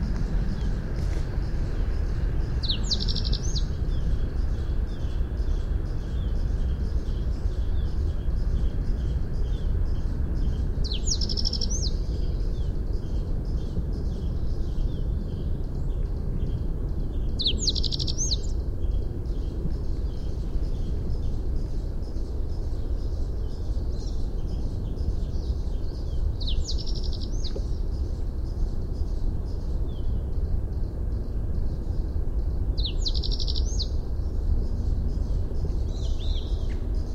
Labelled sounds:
Yellow-eyed Junco (Junco phaeonotus)